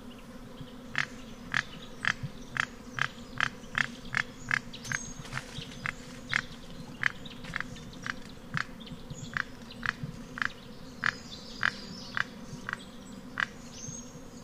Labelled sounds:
Horned Guan (Oreophasis derbianus)
- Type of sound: call